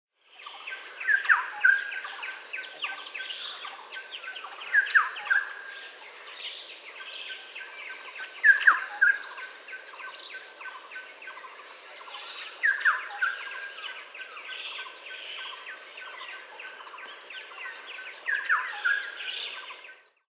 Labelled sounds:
Black-hooded Oriole (Oriolus xanthornus)
- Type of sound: song
- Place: River side, Nameri National Park, Assam, India
- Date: 2018-04-07 08:00